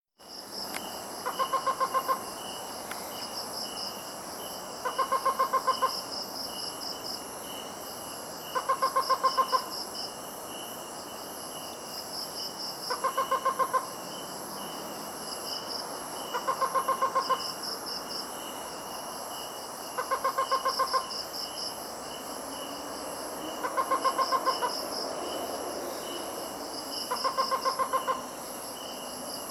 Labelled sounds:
Red-legged Crake (Rallina fasciata)
- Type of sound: call
- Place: Bukit Batok Nature Park, Singapore
- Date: 2018-06-18 20:31